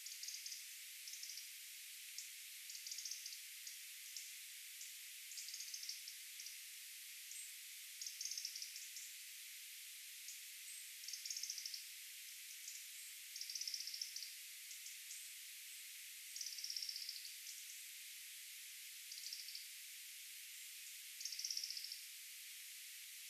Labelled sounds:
European Robin (Erithacus rubecula)
- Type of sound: call